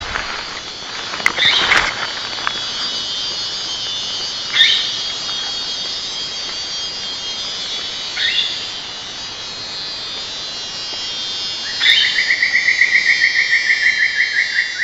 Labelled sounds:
Orange-cheeked Parrot (Pyrilia barrabandi)
- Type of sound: call
- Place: Puerto Ayacucho, Raudal Atures, Rio Orinoco, Amazonas, Venezuela
- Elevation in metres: 40
- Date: 2011-03-24 06:00